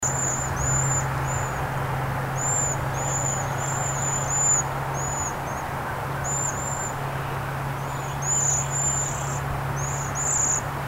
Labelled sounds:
Cedar Waxwing (Bombycilla cedrorum)
- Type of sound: call
- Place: Cove Park, Knoxville, Tenneessee, United States
- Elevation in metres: 100
- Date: 2011-11-06